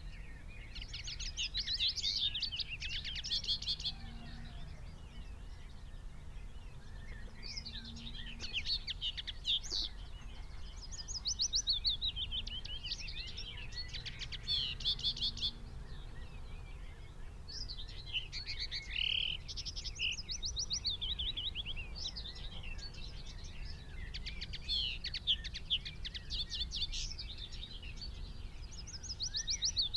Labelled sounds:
Willow Warbler (Phylloscopus trochilus)
- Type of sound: song